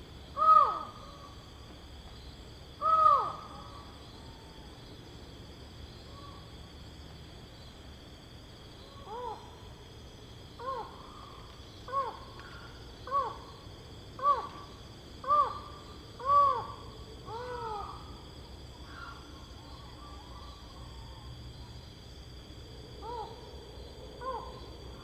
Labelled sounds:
Collared Forest Falcon (Micrastur semitorquatus)